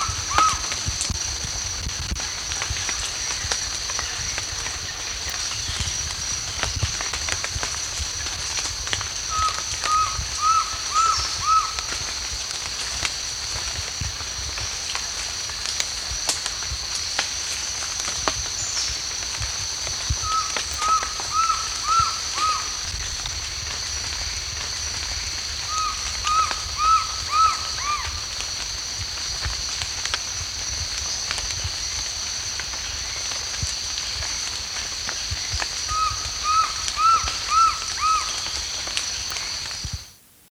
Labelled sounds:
Black-throated Trogon (Trogon rufus)
- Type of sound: song